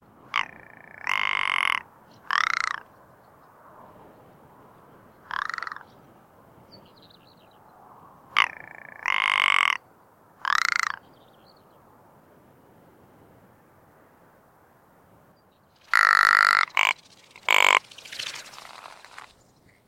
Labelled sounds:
Rock Ptarmigan (Lagopus muta)
- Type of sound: song
- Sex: male
- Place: Kiilopää, Saariselkä, Inari, Lapland, Finland
- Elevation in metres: 300
- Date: 2012-06-05 07:00